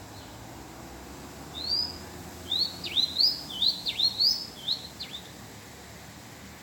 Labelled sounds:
Rufous-banded Honeyeater (Conopophila albogularis)
- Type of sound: dawn song
- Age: adult
- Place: Nightcliff, Darwin Municipality, Northern Territory, Australia
- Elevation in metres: 10
- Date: 2022-03-03 06:27
- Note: this phrase is frequently made at dawn, first vocalisations of the day, typically with long pauses in between